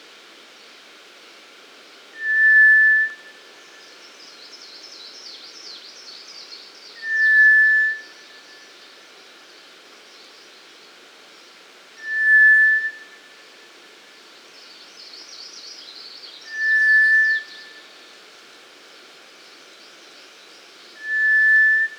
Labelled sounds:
White's Thrush (Zoothera aurea)
- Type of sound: song